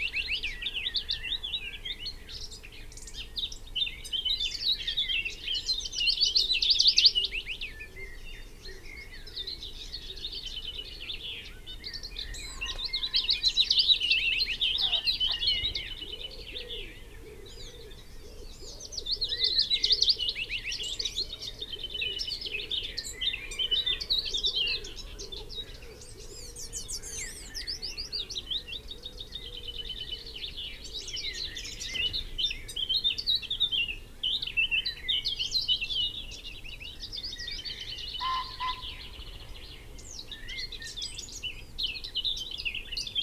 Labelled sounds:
Willow Warbler (Phylloscopus trochilus)